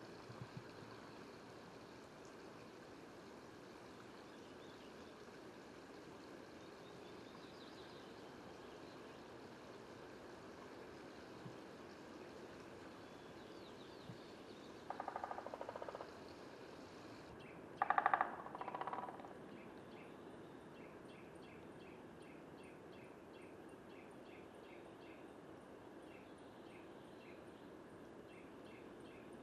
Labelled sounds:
American Three-toed Woodpecker (Picoides dorsalis)
- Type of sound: call, drumming
- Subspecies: dorsalis
- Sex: female, male
- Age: adult
- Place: Bald Mountain, Uinta Mountains, Summit County, Utah, United States
- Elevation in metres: 3200
- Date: 2018-06-16 07:06
- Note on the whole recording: intervals altered at 0:13, 0:50, and 2:02; not seen calling, not seen until after the first three segments, then male and female seen at same height, about half way up a dead 20 m spruce tree, engaging in drum duets or counter drumming, the female drumming first; some edgy physical hitching up and down in relation to each other; four intervals from a 19-minute period